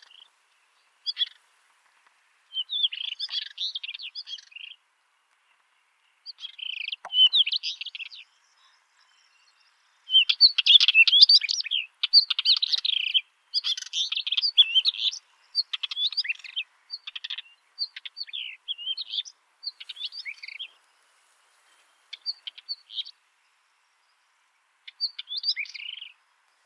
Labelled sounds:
Northern Wheatear (Oenanthe oenanthe)
- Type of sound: song